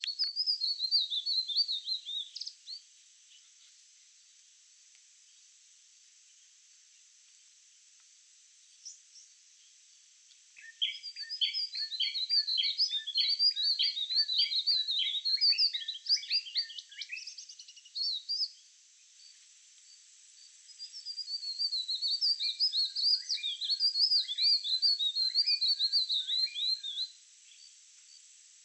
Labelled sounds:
Verditer Flycatcher (Eumyias thalassinus)
- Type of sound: song
- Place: SAFE project, Sabah, Borneo, Malaysia
- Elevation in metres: 180
- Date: 2015-07-14 10:30
- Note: One individual singing in camp, though apparently not on an established territory. Ashy Tailorbird prominently in the backgroud